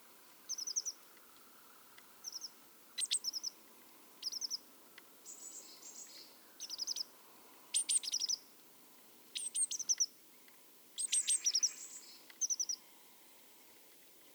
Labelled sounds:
Eurasian Blue Tit (Cyanistes caeruleus)
- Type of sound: song